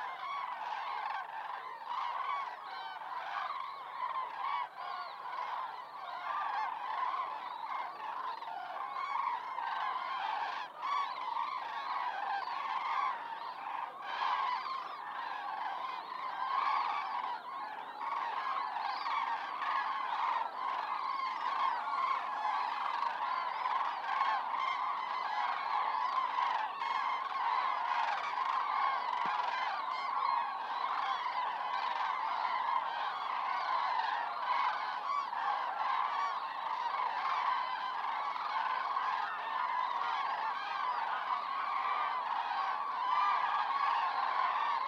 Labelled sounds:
Common Crane (Grus grus)